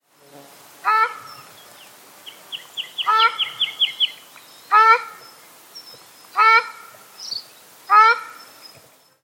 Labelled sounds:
Ruddy Shelduck (Tadorna ferruginea)
- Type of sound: call
- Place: Tunka wetlands, Tunkinsky District, Buryatia, Russian Federation
- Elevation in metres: 750
- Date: 2019-06-08 19:00